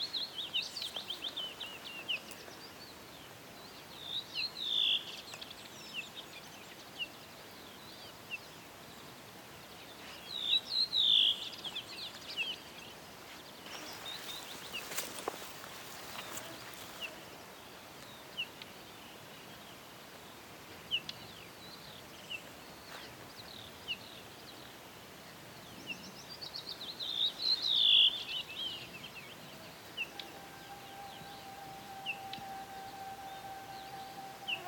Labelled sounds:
Redwing (Turdus iliacus)
- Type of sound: song
- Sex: male
- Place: Årnestangen, Nordre Øyeren naturreservat (near Smestad), Rælingen, Viken, Norway
- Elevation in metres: 100
- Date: 2023-07-05 10:24
- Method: in the hand